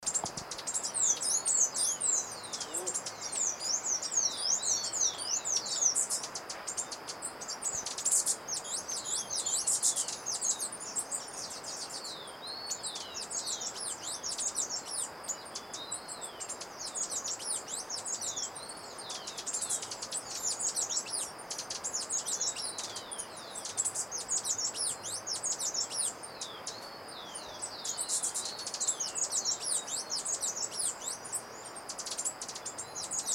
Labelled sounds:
Capped Conebill (Conirostrum albifrons)
- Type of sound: call, song
- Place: Ibagué, Tolima, Colombia
- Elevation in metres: 2800
- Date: 2008-04-02 04:30